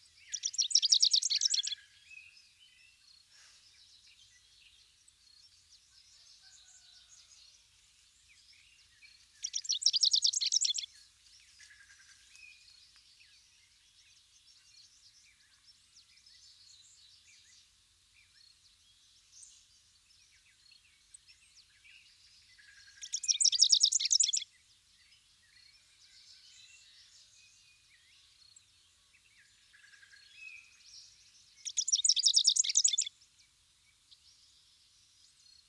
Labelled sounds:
Rufous-crowned Sparrow (Aimophila ruficeps)
- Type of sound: song